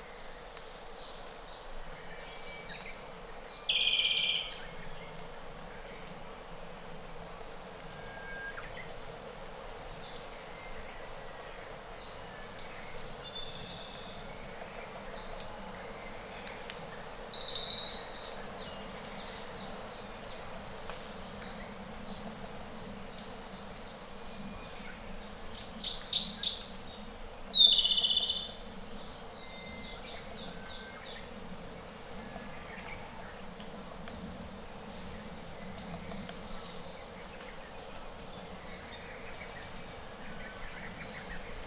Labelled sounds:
Japanese Robin (Larvivora akahige)
- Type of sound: song